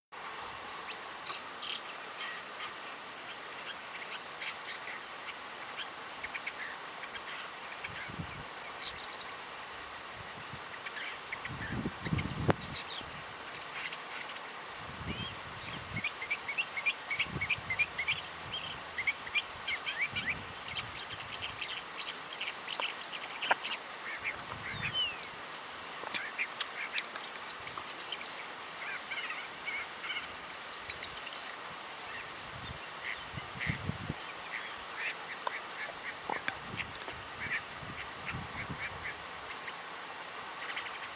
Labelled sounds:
Woodchat Shrike (Lanius senator)
- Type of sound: song
- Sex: male
- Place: La Teste-de-Buch, Gironde, Aquitaine, France
- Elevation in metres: 0
- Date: 2014-05-04 16:00